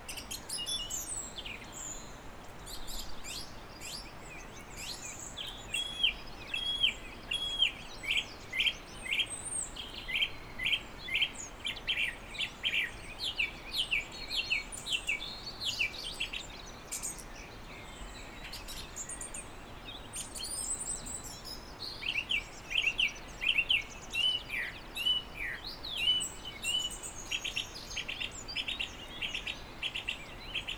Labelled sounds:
Song Thrush (Turdus philomelos)
- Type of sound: song